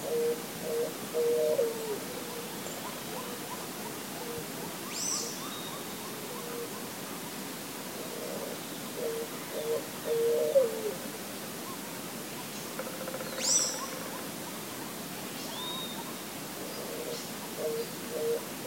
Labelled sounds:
West Peruvian Dove (Zenaida meloda)
- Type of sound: song